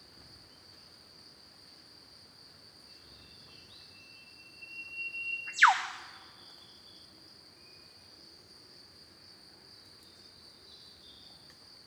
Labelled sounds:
Eastern Whipbird (Psophodes olivaceus)
- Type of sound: song